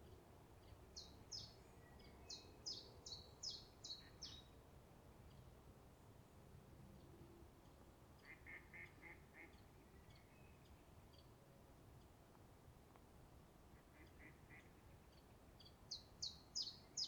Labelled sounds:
Common Chiffchaff (Phylloscopus collybita)